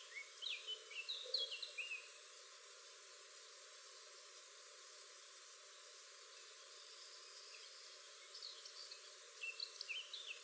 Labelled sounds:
Eurasian Blackcap (Sylvia atricapilla)
- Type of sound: song